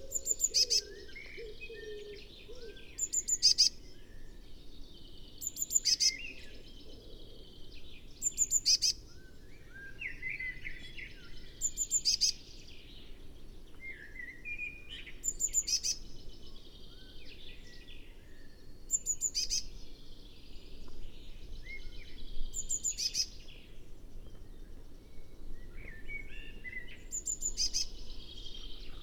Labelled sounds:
Eurasian Blue Tit (Cyanistes caeruleus)
- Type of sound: call